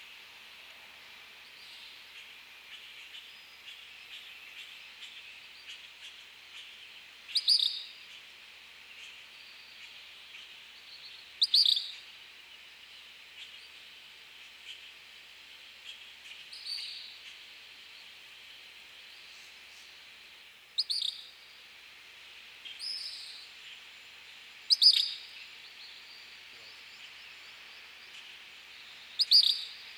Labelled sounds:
Grey Kingbird (Tyrannus dominicensis)